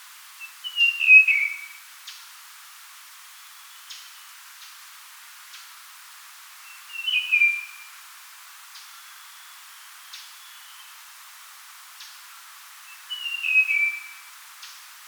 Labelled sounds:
Olive-flanked Ground Robin (Cossypha anomala)
- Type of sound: song